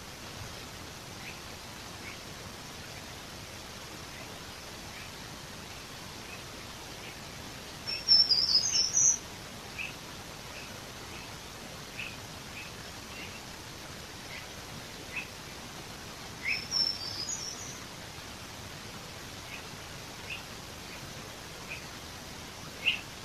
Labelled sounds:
Short-toed Treecreeper (Certhia brachydactyla)
- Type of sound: song